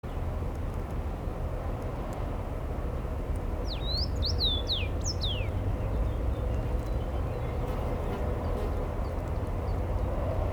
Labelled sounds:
Common Rosefinch (Carpodacus erythrinus)
- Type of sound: song
- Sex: male
- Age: adult
- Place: Cheboksary, gorod Cheboksary, Республика Чувашская - Чувашия, Russian Federation
- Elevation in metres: 190
- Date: 2023-06-28 10:30